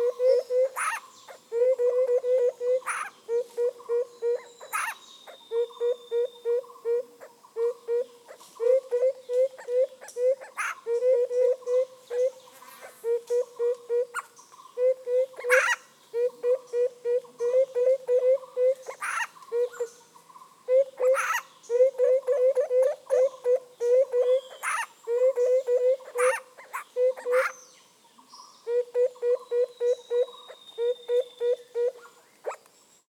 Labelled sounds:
Black Laughingthrush (Melanocichla lugubris)
- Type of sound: song